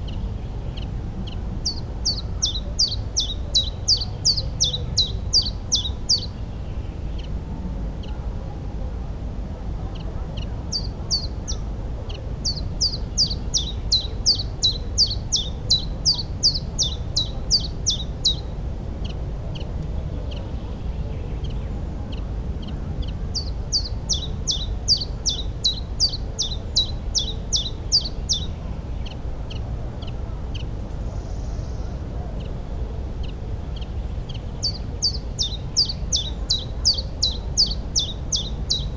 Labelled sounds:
Common Chiffchaff (Phylloscopus collybita)
- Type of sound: song